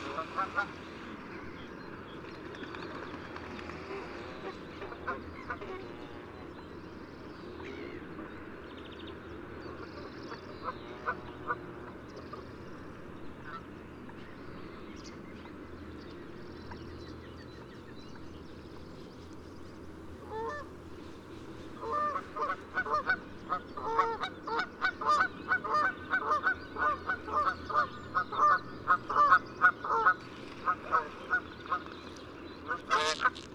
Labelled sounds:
Canada Goose (Branta canadensis)